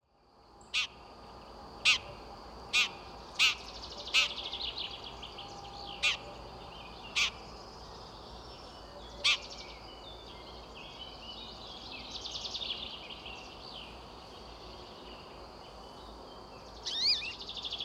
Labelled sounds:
Red-backed Shrike (Lanius collurio)
- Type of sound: imitation, song
- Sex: male
- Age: adult
- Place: Gmina Kadzidło (near Karaska), ostrołęcki, Mazowieckie, Poland
- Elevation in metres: 120
- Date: 2021-06-07 20:00
- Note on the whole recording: Small settlement, pine forest edge, meadows